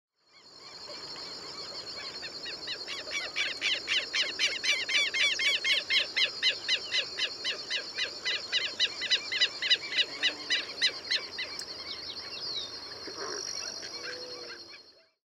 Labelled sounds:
Southern Lapwing (Vanellus chilensis)
- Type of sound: call
- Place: Plata Lagoon east of La Para, Mar Chiquita, Córdoba, Argentina
- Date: 2013-10-29 10:00